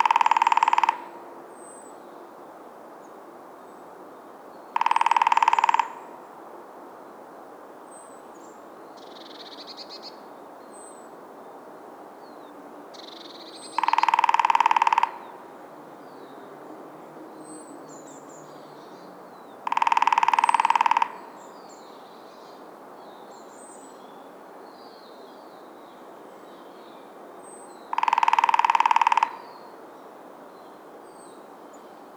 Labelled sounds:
Lesser Spotted Woodpecker (Dryobates minor)
- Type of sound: drumming